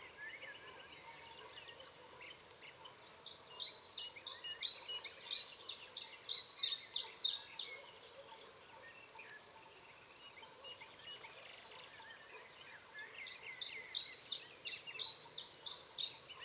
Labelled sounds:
Common Chiffchaff (Phylloscopus collybita)
- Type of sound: song